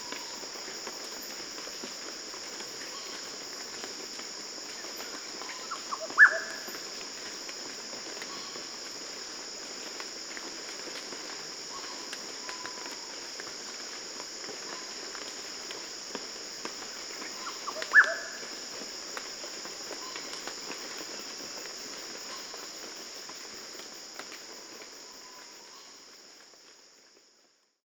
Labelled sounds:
Dusky-brown Oriole (Oriolus phaeochromus)
- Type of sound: song